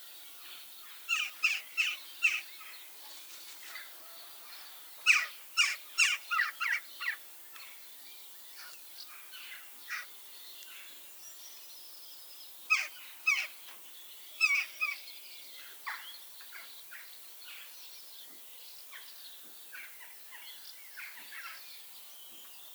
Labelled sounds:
Western Jackdaw (Coloeus monedula)